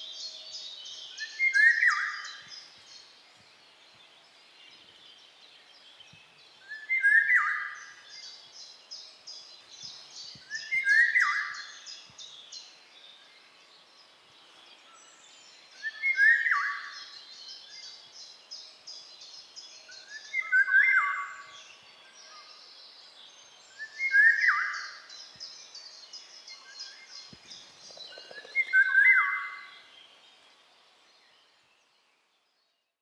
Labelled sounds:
Eurasian Golden Oriole (Oriolus oriolus)
- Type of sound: song